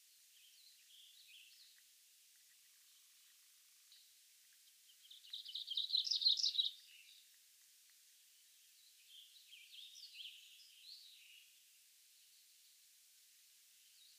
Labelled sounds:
Black-throated Grey Warbler (Setophaga nigrescens)
- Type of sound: song